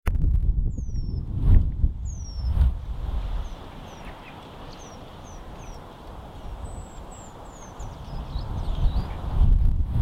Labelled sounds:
Eurasian Penduline Tit (Remiz pendulinus)
- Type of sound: call, song
- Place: RSPB Darts Farm, Devon, United Kingdom
- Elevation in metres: 0
- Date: 2015-04-04 12:20
- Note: I have had to remove some of the wind from this recording, but the bird's actual calls and song haven't changed